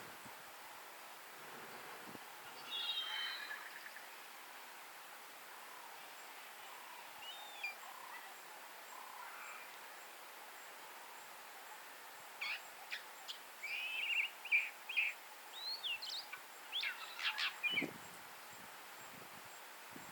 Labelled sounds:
Mocking Cliff Chat (Thamnolaea cinnamomeiventris)